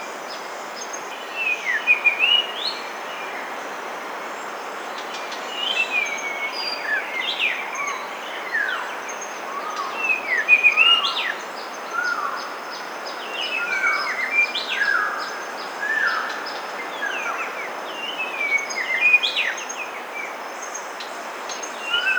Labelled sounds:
White-vented Shama (Copsychus niger)
- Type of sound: song